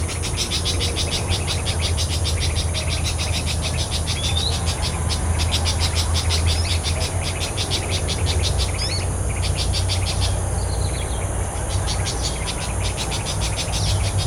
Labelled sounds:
Brown Shrike (Lanius cristatus)
- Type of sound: call
- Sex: male
- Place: Sungei Buloh Wetland Reseerve, Singapore
- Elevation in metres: 0
- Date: 2021-10-23 08:20